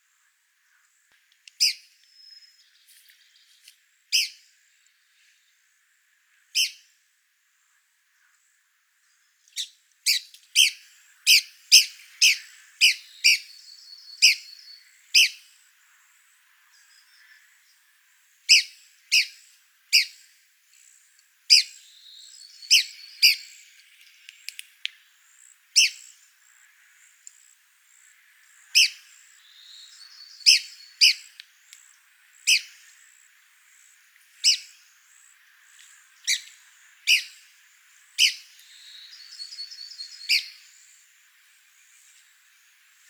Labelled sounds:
Red-cockaded Woodpecker (Leuconotopicus borealis)
- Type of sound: call
- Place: Sebastian River Preserve, Brevard County, Florida, United States
- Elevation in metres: 10
- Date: 2022-03-10 8:15